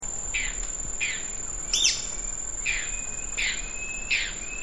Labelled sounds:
Saturnine Antshrike (Thamnomanes saturninus)
- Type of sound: call
- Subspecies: saturninus
- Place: Flor d'Oro, Noel Kempff Mercado NP, Santa Cruz, Bolivia
- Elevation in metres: 200
- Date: 1994-03-08 8:00
- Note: Calls from 00:50. After playback. Swamp Trail. In the forest